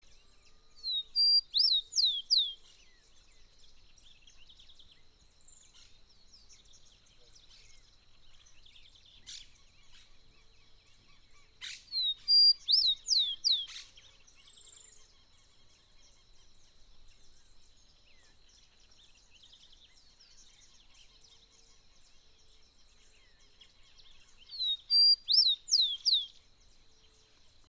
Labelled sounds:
Rufous-collared Sparrow (Zonotrichia capensis)
- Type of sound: song
- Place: Reserva Biológica do Mato Grande - Arroio Grande, Rio Grande do Sul, Brazil
- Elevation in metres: 10
- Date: 2008-12-13 00:00